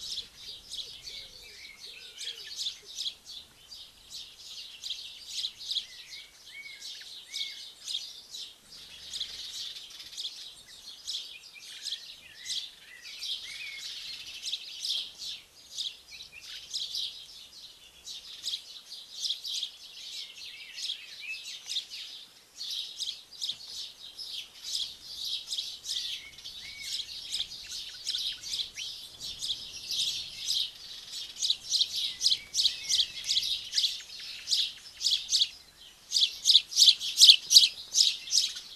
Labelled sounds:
House Sparrow (Passer domesticus)